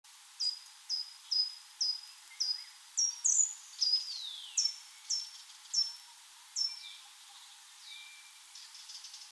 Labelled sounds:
Short-toed Treecreeper (Certhia brachydactyla)
- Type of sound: call
- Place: arroyo algarbe, hinojos, huelva, andalucía, Spain
- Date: 2016-09-20